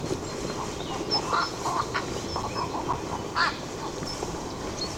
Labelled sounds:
Western Cattle Egret (Bubulcus ibis)
- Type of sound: call
- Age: adult
- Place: Arrondissement de Saintes (near Les Gonds), Charente-Maritime, Nouvelle-Aquitaine, France
- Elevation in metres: 0
- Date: 2023-03-12 12:30